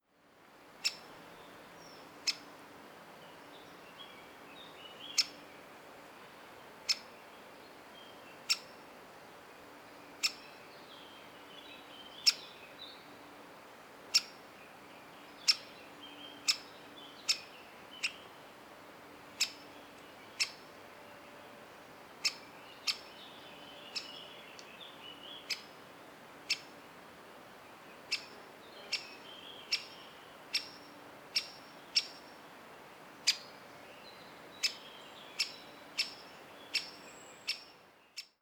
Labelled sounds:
Great Spotted Woodpecker (Dendrocopos major)
- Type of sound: call
- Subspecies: hispanus
- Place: Terra de Soneira (near Camariñas), A Coruña, Galicia, Spain
- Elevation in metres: 20
- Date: 2017-07-04 17:30
- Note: SennheiserME66-K6/ZOOM H2n ; High Pass Filter 800Hz 6db